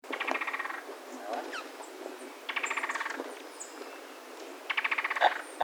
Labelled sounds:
Slaty Spinetail (Synallaxis brachyura)
- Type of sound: song
- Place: Distrito Metropolitano de Quito, Pichincha, Ecuador
- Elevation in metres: 1900
- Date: 2014-07-08 09:30